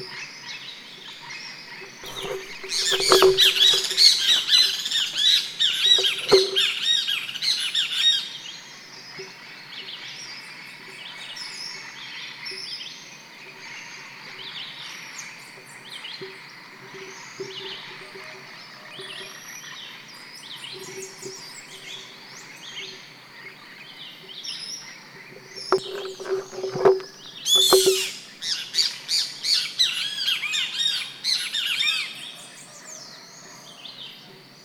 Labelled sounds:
Great Kiskadee (Pitangus sulphuratus)